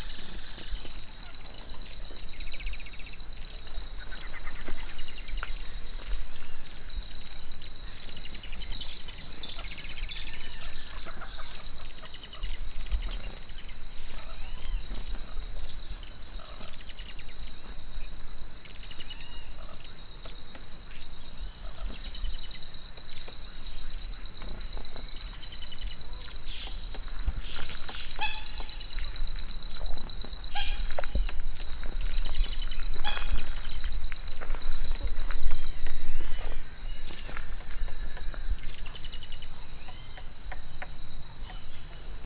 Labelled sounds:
White-barred Piculet (Picumnus cirratus)
- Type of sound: call